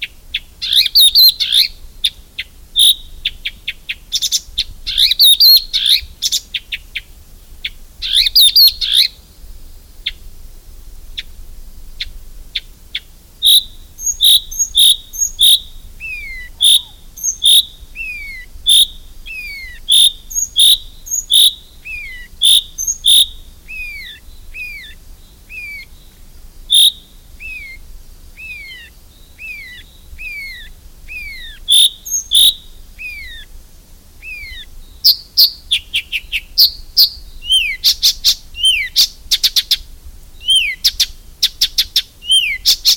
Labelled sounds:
Blyth's Reed Warbler (Acrocephalus dumetorum)
- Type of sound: song